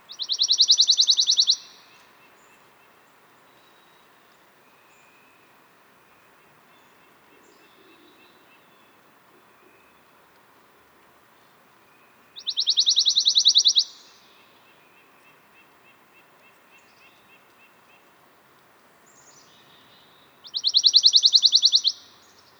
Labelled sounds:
Pine Warbler (Setophaga pinus)
- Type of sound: song